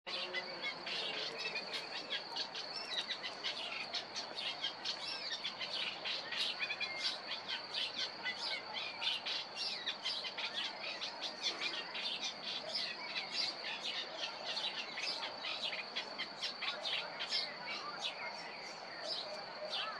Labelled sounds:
Sedge Warbler (Acrocephalus schoenobaenus)
- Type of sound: song
- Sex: male
- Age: adult
- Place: Luino, Provincia di Varese, Lombardia, Italy
- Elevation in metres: 220
- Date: 2021-05-09 17:00